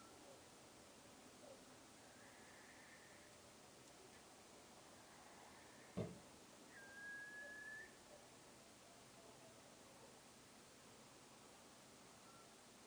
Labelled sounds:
Western Barn Owl (Tyto alba)
- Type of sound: call